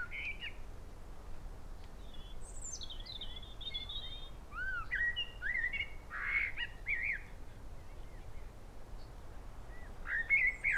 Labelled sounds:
Common Blackbird (Turdus merula)
- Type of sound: song